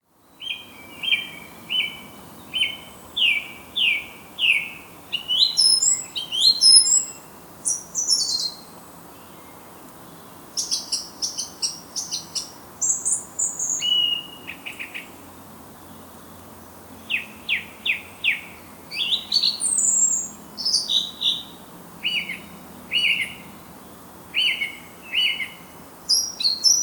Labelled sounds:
Song Thrush (Turdus philomelos)
- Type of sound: song
- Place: Belgium Watermael-Boitsfort, Brussels, Belgium
- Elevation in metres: 120
- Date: 2013-06-17 17:30